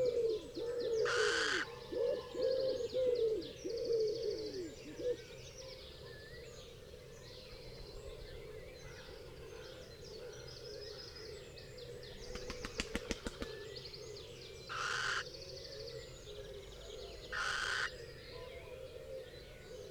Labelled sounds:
Little Owl (Athene noctua)
- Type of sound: call